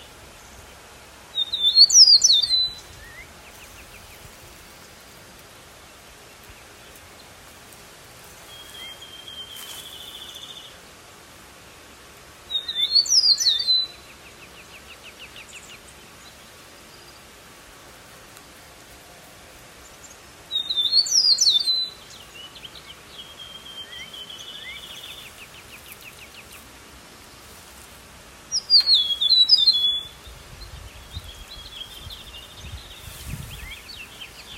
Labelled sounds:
Eastern Meadowlark (Sturnella magna)
- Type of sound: song